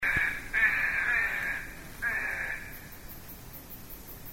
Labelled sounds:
Slender-billed Crow (Corvus enca)
- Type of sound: call
- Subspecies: celebensis
- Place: Sulawesi: nr Molino, Lompobattang Mts, Indonesia
- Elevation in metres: 1180
- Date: 2011-08-27 09:50